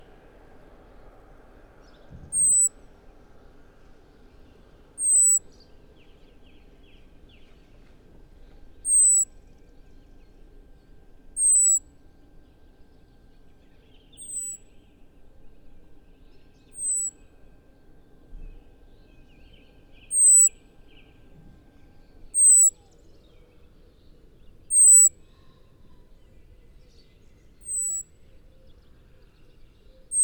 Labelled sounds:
Song Thrush (Turdus philomelos)
- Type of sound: call, song
- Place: Ryedale District (near Helperthorpe), North Yorkshire, England, United Kingdom
- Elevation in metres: 80
- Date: 2017-02-26 07:13
- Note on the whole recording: Song thrush song and call ... not filtered ... parabolic ... background noise ... high sibilant calls then song at 4:15 ... ish